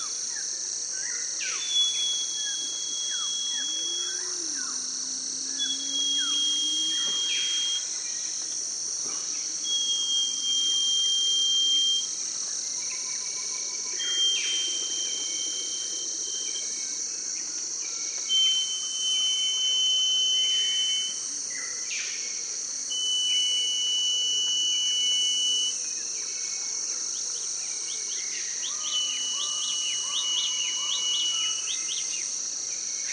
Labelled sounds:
Papuan Scrub Robin (Drymodes beccarii)
- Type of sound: song